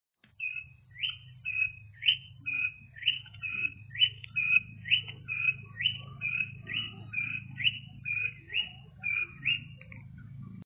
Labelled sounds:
Greater Honeyguide (Indicator indicator)
- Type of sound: song
- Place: kwakilusu, oloitoktok, Kenya
- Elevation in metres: 1400
- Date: 2019-07-13